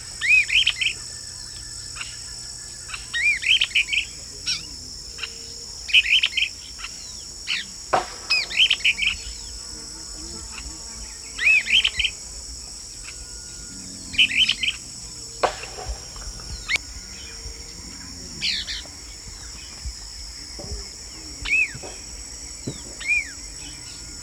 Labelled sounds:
Large Elaenia (Elaenia spectabilis)
- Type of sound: song